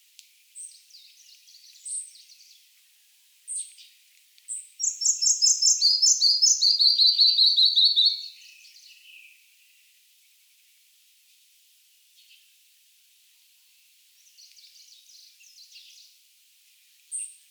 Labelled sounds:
Red-breasted Flycatcher (Ficedula parva)
- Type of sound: song